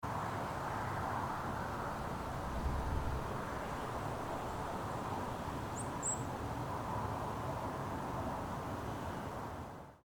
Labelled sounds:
Goldcrest (Regulus regulus)
- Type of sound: nocturnal flight call
- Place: Helsinki, Helsinki, Uusimaa, Finland
- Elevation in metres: 40
- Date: 2020-09-20 05:14